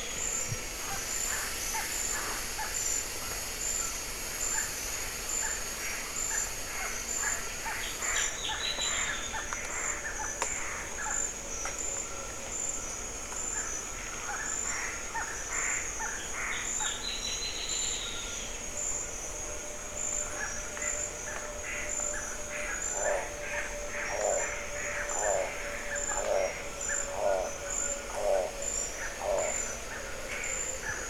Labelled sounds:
Gould's Toucanet (Selenidera gouldii)
- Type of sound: song